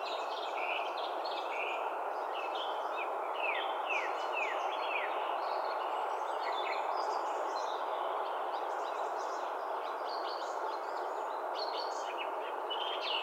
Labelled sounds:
Song Thrush (Turdus philomelos)
- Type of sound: song